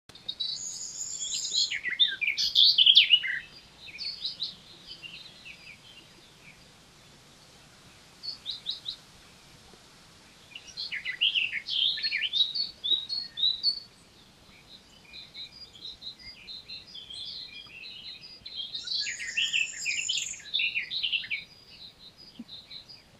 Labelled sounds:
Barred Warbler (Curruca nisoria)
- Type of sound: song
- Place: Oder-Spree (near Storkow (Mark)), Brandenburg, Germany
- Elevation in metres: 40
- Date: 2015-05-27 05:30